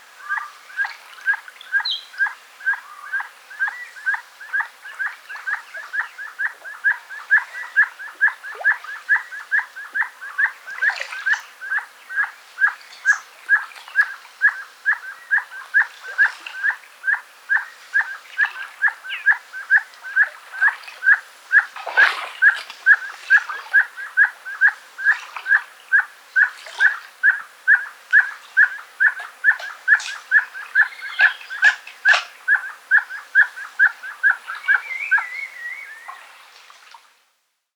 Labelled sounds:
Two-banded Puffbird (Hypnelus bicinctus)
- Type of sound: song